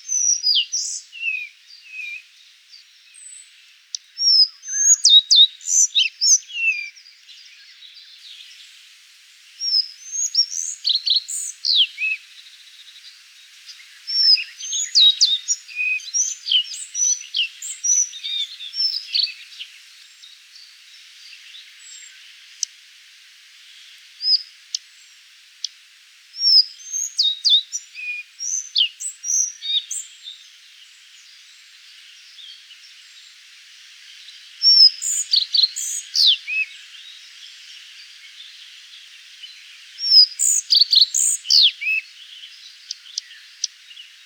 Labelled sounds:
Collared Flycatcher (Ficedula albicollis)